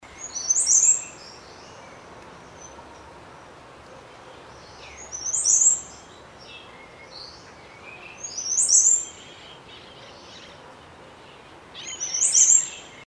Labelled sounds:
Cabanis's Wren (Cantorchilus modestus)
- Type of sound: call
- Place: Costa Rica Hotel Bougainvillea, San Jose, Costa Rica
- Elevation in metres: 1200
- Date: 2012-06-28